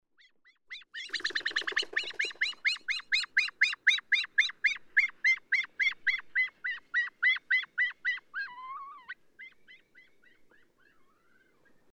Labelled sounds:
Altai Snowcock (Tetraogallus altaicus)
- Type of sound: take-off call
- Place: Bayankhongorijn Khukh Nuur peak, Mongolia
- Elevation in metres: 3100
- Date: 2013-05-31 09:19